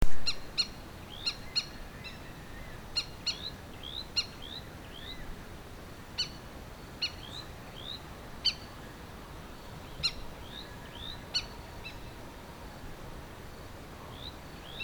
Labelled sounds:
River Lapwing (Vanellus duvaucelii)
- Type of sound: call
- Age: adult
- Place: Dawei (near Banchaung), Dawei, Tanintharyi Region, Myanmar
- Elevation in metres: 550
- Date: 2019-02-23 10:30